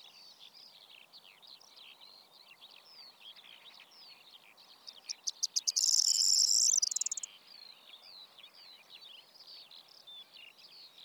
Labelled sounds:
Corn Bunting (Emberiza calandra)
- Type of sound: song